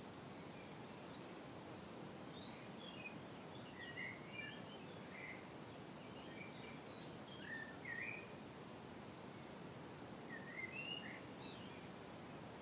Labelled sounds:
Eurasian Golden Oriole (Oriolus oriolus)
- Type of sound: song